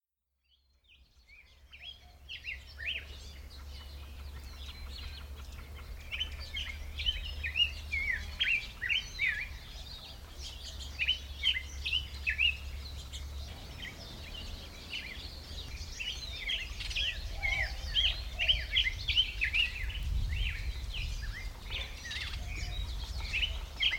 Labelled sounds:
Hooded Oriole (Icterus cucullatus)
- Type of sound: song
- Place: Cave Creek Ranch, Portal, Cochise County, Arizona, United States
- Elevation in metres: 1500
- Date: 2017-05-11 10:30
- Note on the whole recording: The bird was hidden in some junipers on the ranch property, but continued to sing for some time